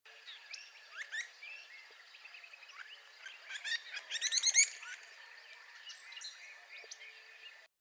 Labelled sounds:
Nutting's Flycatcher (Myiarchus nuttingi)
- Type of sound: call
- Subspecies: inquietus
- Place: Road to Santa Rosa at km 243 on Hwy 16, Sonora, Mexico
- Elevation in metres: 800
- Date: 2006-07-12 06:30
- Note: interaction calls of two (briefly) fighting birds